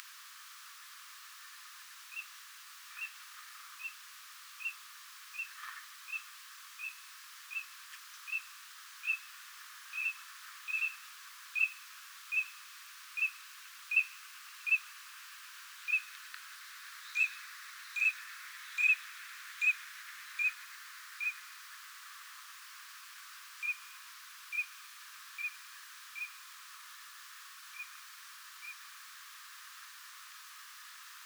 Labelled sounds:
Eurasian Teal (Anas crecca)
- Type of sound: flight call, nocturnal flight call
- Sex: male
- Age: adult
- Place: Feuguerolles-Bully (Feuguerolles bourg), Calvados, Normandie, France
- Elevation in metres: 60
- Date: 2024-04-11 22:41